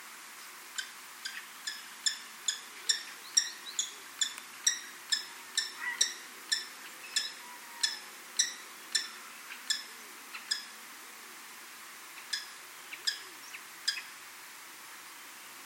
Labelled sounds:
Common Kestrel (Falco tinnunculus)
- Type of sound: call
- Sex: female, male
- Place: Straumsbukta, Norway
- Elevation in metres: 20
- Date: 2014-05-08 04:00
- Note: H4n DIY-mic in parabola